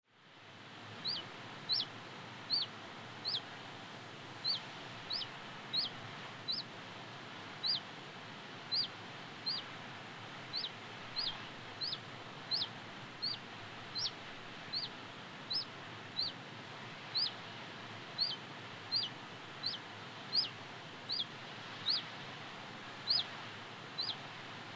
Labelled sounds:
Common Chiffchaff (Phylloscopus collybita)
- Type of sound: call
- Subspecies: abietinus
- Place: Björn, Uppland, Sweden
- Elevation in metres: 50
- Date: 2012-09-25
- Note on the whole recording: Sweeo-calling bird